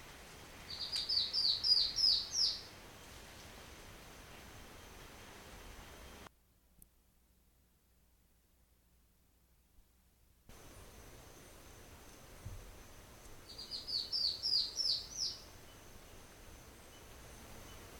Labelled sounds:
Black-throated Antbird (Myrmophylax atrothorax)